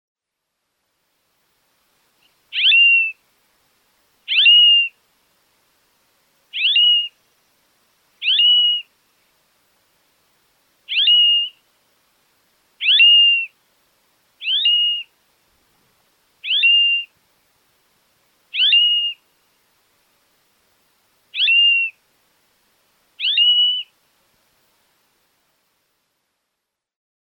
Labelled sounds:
Rufous-capped Antshrike (Thamnophilus ruficapillus)
- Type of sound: call
- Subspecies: ruficapillus
- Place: Estancia El Potrero, Gualeguaychu, Entre Rios, Argentina